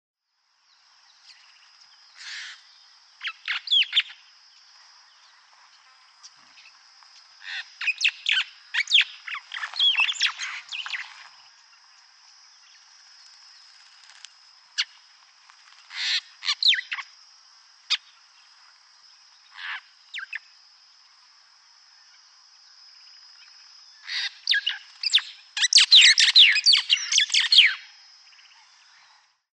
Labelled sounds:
White-browed Sparrow-Weaver (Plocepasser mahali)
- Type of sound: call
- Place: Nylsvley Nature Reserve, Limpopo, South Africa
- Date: 2013-02-03 09:00